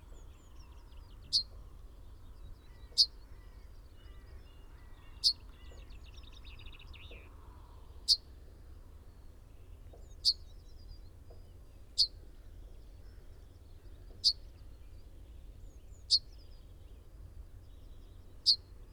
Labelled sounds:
Yellowhammer (Emberiza citrinella)